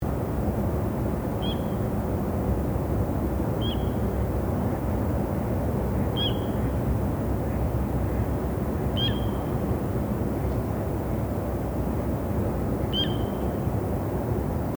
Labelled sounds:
Little Ringed Plover (Charadrius dubius)
- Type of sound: call, flight call
- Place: Driel, Ausemsstraat (near Driel), Overbetuwe, Gelderland, Netherlands
- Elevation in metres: 10
- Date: 2021-03-30 03:40